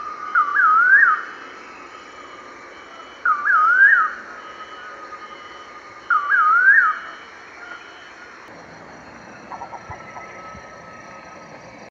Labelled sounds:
Silky-tailed Nightjar (Antrostomus sericocaudatus)
- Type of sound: song